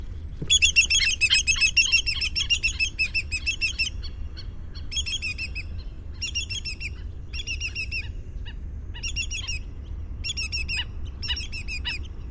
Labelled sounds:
Greater Yellowlegs (Tringa melanoleuca)
- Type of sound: alarm call, flight call
- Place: Minatitlan, refineria de SAnta Alejandrina, Veracruz, Mexico
- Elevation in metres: 40
- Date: 2015-11-30 08:30